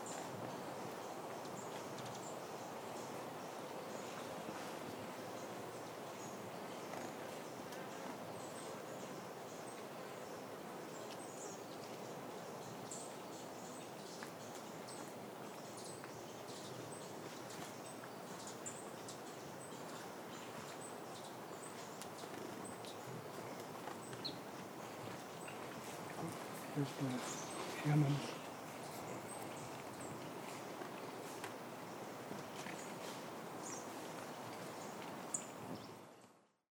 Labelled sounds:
Cordilleran Flycatcher (Empidonax occidentalis)
- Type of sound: call